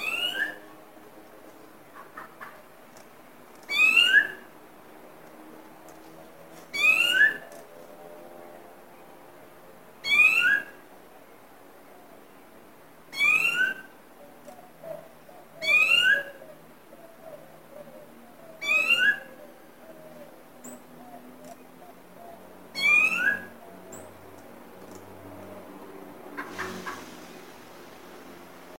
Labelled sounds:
Clay-colored Thrush (Turdus grayi)
- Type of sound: alarm call